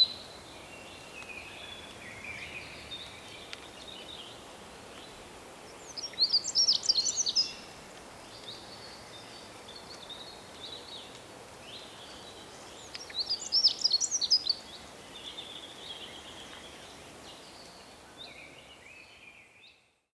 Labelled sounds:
Dunnock (Prunella modularis)